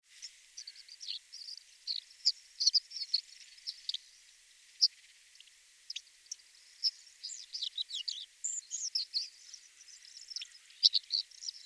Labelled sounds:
Yellowhammer (Emberiza citrinella)
- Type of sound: song
- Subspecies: citrinella
- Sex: male
- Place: Gmina Dąbrówka (near Dąbrówka), wołomiński, mazowieckie, Poland
- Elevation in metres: 90
- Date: 2017-02-02 13:00
- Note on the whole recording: Subsong in communal singing